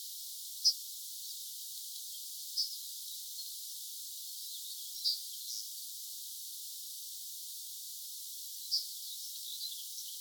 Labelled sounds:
Yellowhammer (Emberiza citrinella)
- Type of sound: call
- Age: adult
- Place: Ger, Pyrénées-Atlantiques, Aquitaine, France
- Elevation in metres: 420
- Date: 2021-05-15 11:30